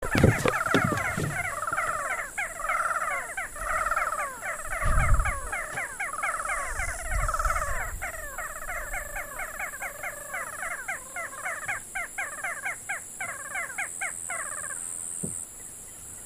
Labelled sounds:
Ash-throated Crake (Mustelirallus albicollis)
- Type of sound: call
- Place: Vereda San Francisco, Puerto Leguízamo, Putumayo, Colombia
- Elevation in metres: 190
- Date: 2016-02-04 16:00
- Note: Spontaneous calls from several birds in a small marsh in cattle pasture